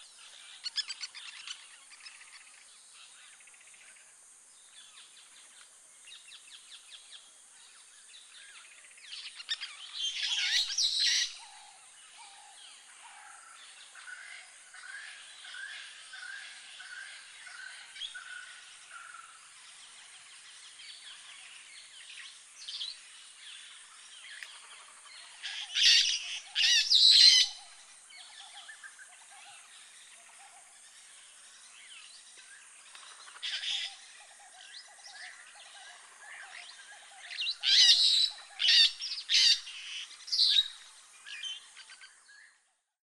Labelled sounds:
Senegal Parrot (Poicephalus senegalus)
- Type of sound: call